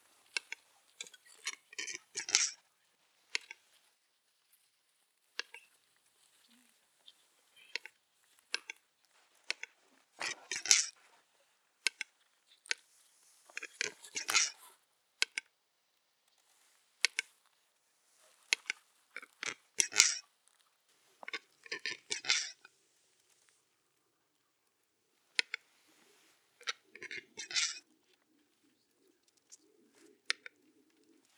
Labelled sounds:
Western Capercaillie (Tetrao urogallus)
- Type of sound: song
- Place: Bellefontaine, Jura, Bourgogne-Franche-Comté, France
- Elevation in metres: 1200
- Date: 2020-12-27 10:00